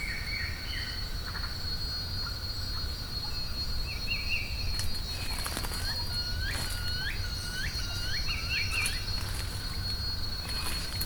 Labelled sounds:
Northern Barred Woodcreeper (Dendrocolaptes sanctithomae)
- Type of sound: song